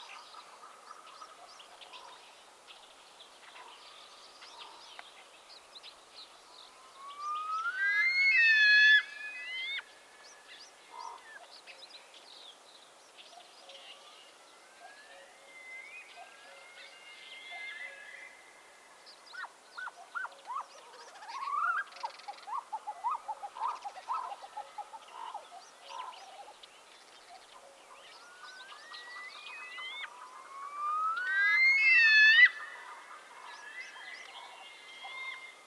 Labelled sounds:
Altai Snowcock (Tetraogallus altaicus)